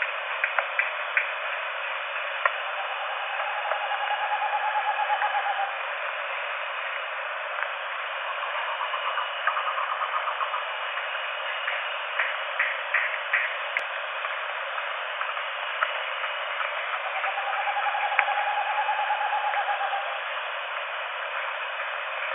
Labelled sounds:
'Santa Marta' Screech-Owl (Megascops sp)
- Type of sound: call